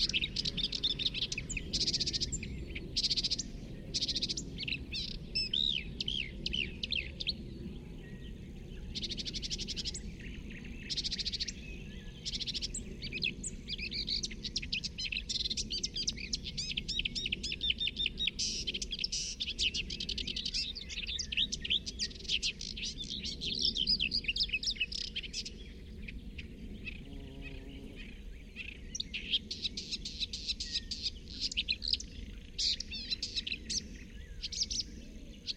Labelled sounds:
Marsh Warbler (Acrocephalus palustris)
- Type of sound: song